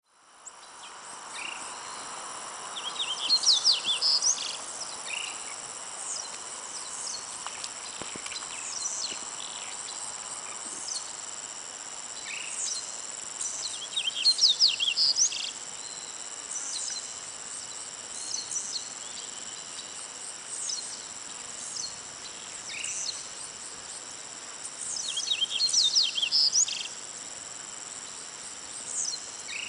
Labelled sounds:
Yellow-bellied Seedeater (Sporophila nigricollis)
- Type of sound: song
- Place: Saint-Georges, savane-roche N2, French Guiana
- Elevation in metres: 30
- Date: 2011-05-24
- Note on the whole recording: a very rare species in French Guiana. This is the first recording for this country